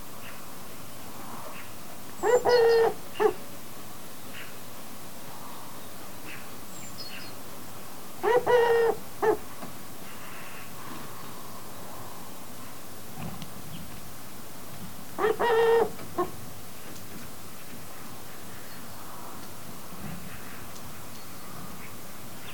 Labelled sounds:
Eurasian Collared Dove (Streptopelia decaocto)
- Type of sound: call